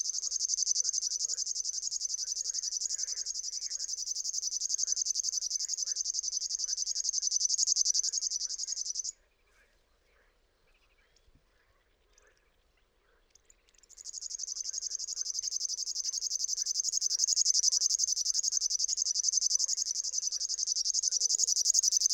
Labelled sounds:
River Warbler (Locustella fluviatilis)
- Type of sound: song